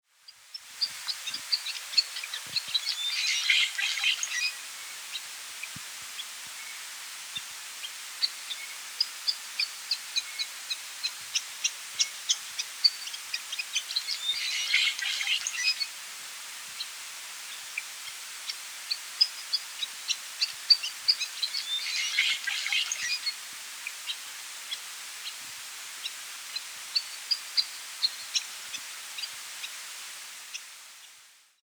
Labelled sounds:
Cape Sugarbird (Promerops cafer)
- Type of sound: call, song
- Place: Clanwilliam, Cederberg, Western Cape, South Africa
- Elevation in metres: 800
- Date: 2017-07-01 05:30
- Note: Various parties of sugarbirds calling in the pre-dawn mist. Quite far away, so recording levels amplified